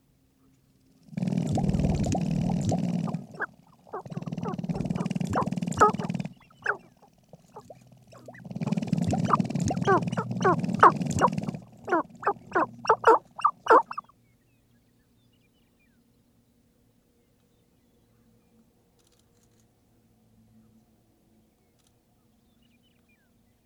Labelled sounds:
Sharp-tailed Grouse (Tympanuchus phasianellus)
- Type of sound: song